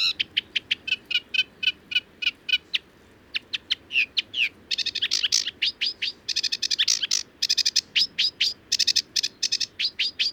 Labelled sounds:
Eurasian Reed Warbler (Acrocephalus scirpaceus)
- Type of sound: song